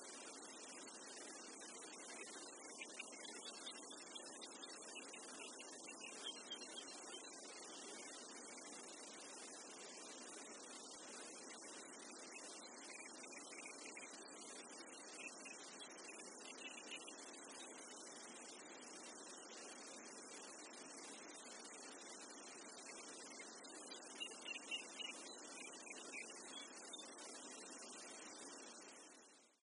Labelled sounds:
Great Reed Warbler (Acrocephalus arundinaceus)
- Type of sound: song